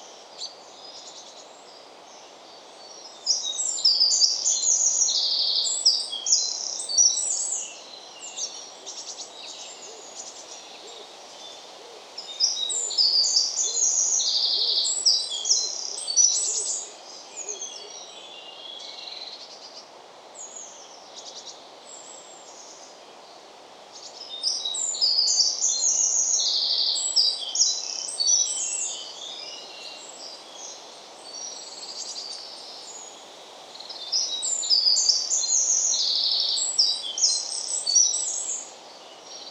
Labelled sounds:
Eurasian Wren (Troglodytes troglodytes)
- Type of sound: song